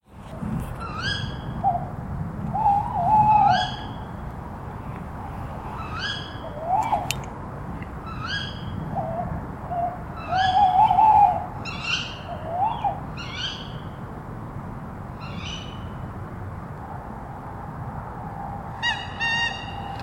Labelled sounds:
Tawny Owl (Strix aluco)
- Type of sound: call
- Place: Berlin, Berlin, Germany
- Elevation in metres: 70
- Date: 2011-03-24 00:00